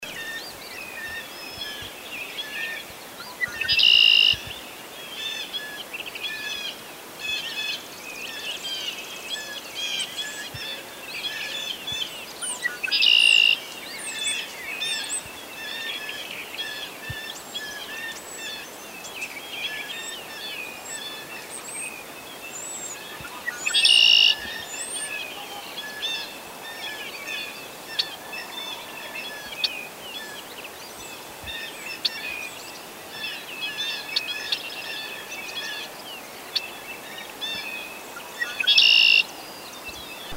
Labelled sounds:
Red-winged Blackbird (Agelaius phoeniceus)
- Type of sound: song
- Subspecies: phoeniceus
- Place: Kyker Bottoms Wildlife Refuge, Maryville, Tennessee, United States
- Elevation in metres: 200
- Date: 2009-03-22